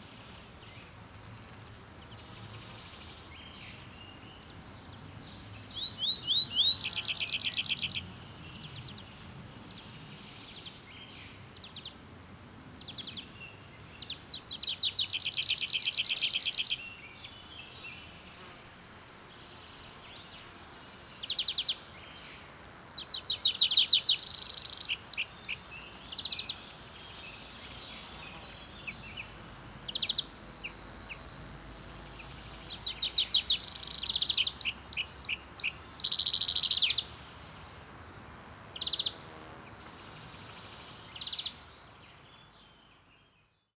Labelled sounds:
Tree Pipit (Anthus trivialis)
- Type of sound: song